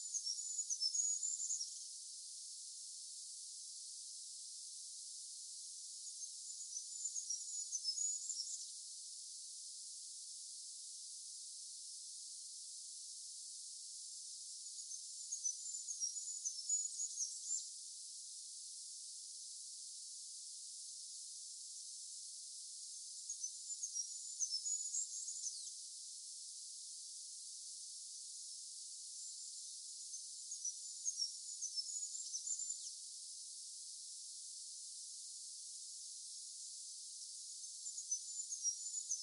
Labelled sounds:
Goldcrest (Regulus regulus)
- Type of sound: song